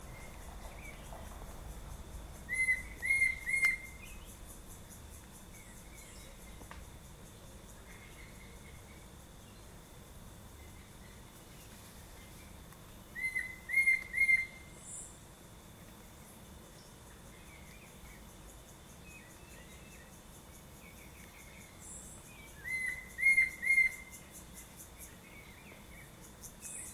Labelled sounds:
White-bellied Antpitta (Grallaria hypoleuca)
- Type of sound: song
- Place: KM117, Mocoa-Pasto road, Putumayo, Colombia
- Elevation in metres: 1950
- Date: 2011-03-06 18:19
- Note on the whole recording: After playback. Distance to mic. 6m, seen singing from horizontal branch on very steep slope, 2m above ground